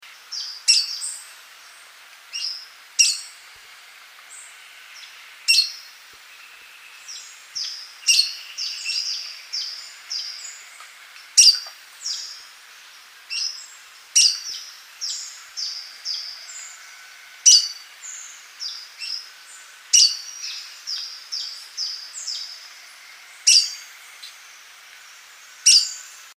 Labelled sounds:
Plain-winged Antwren (Myrmotherula behni)
- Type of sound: call
- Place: La Escalera, Bolívar, Venezuela
- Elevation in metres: 1400
- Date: 2009-03-22